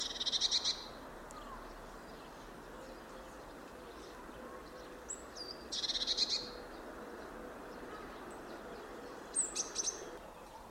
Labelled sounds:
Eurasian Blue Tit (Cyanistes caeruleus)
- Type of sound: song
- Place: Estuário do Âncora, Caminha, Viana do Castelo, Portugal
- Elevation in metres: 0
- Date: 2022-08-08 19:26